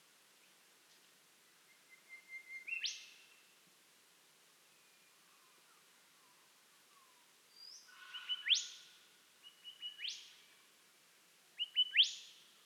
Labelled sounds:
Western Whistler (Pachycephala fuliginosa)
- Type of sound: song